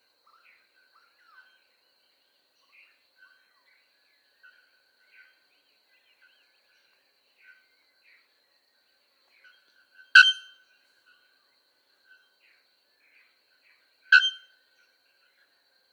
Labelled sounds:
Bare-throated Bellbird (Procnias nudicollis)
- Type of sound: song